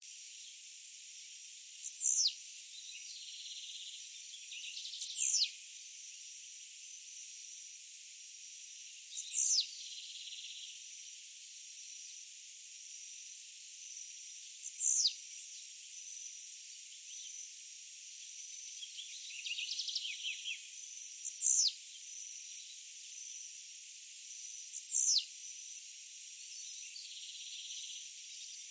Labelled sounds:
Blue-black Grassquit (Volatinia jacarina)
- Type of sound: song
- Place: Reserva Natural La Montaña del Ocaso, Quimbaya, Quindío, Colombia
- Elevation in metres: 1000
- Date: 2010-04-23 11:30